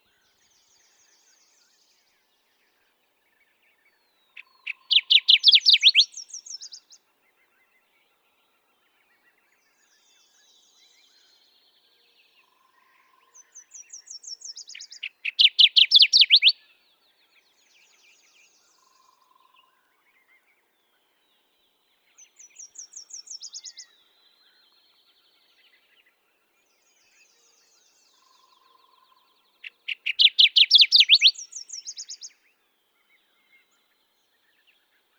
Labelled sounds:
Kirtland's Warbler (Setophaga kirtlandii)
- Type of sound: song